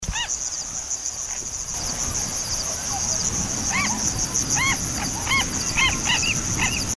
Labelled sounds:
Madagascar Jacana (Actophilornis albinucha)
- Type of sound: call
- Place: Ankarafantsika National Park, Mahajanga Province, Madagascar
- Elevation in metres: 110
- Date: 2013-12-03 17:00
- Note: A male calling to a female at a nest he was building, they copulated shortly after this call was made. On a small lilly covered pond where this and a pair of African Pygmy Goose were the only birds